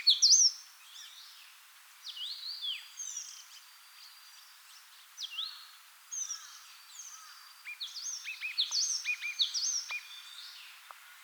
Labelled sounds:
Yellow Tit (Machlolophus holsti)
- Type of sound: song